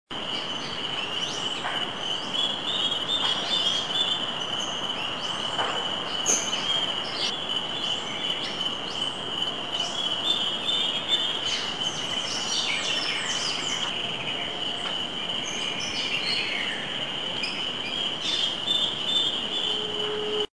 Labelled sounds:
Willis's Antbird (Cercomacroides laeta)
- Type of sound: song
- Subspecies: sabinoi
- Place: Mata de Aldeia, Camaragibe, Pernambuco, Brazil
- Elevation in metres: 30
- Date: 2004-07-24 07:30
- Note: undergrowth, at the edge of an atlantic forest fragment